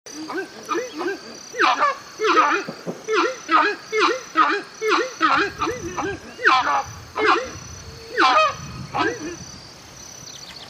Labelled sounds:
Horned Screamer (Anhima cornuta)
- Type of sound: song
- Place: Pisicultura - Goiânia, Goiânia, Goiás, Brazil
- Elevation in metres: 700
- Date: 2017-08-31 09:20